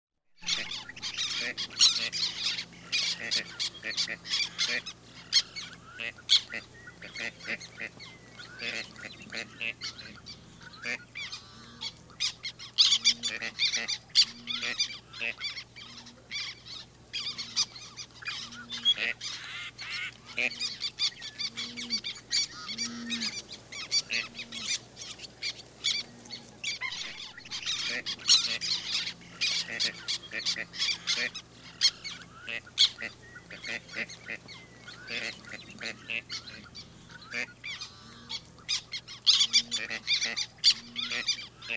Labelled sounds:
Gadwall (Mareca strepera)
- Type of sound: call
- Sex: male
- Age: adult
- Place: Princeton, Harney County, Oregon, United States
- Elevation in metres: 1200
- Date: 2000-05-23 09:00